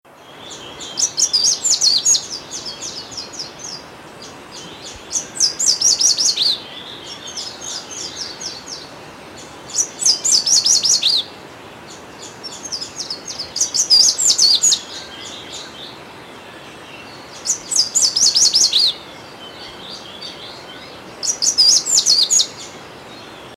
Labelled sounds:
Yellow-headed Brushfinch (Atlapetes flaviceps)
- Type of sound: song
- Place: Ibague, Tolima, Colombia
- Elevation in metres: 1980
- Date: 2007-05-20